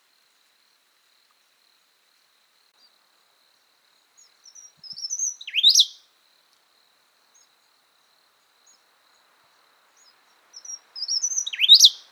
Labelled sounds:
Isthmian Wren (Cantorchilus elutus)
- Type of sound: song
- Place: Cerro Colorado, Panama
- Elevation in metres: 800
- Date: 2016-12-26